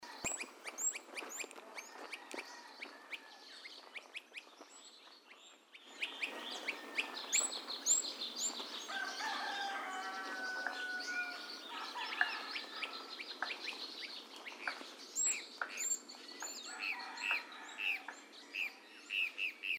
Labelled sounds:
Scaled Piculet (Picumnus squamulatus)
- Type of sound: song
- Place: Agua Blanca, about 10 km NE, Portuguesa, Venezuela
- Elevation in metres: 220
- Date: 2008-01-24 08:40
- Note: Songs in response to playback (of P. olivaceus!) from pair about 6-8m up in tree in second growth edge